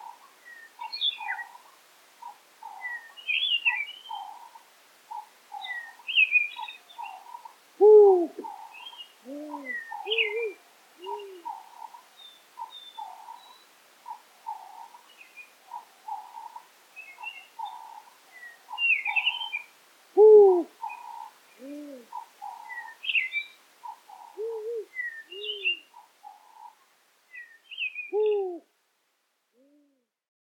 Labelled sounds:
Spotted Eagle-Owl (Bubo africanus)
- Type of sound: duet